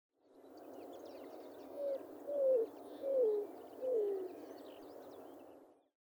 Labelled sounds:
Greater Roadrunner (Geococcyx californianus)
- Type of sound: call
- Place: west end of Monument Rd, Tijuana River Valley, San Diego Co, California, United States
- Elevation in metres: 10
- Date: 2012-03-11 11:42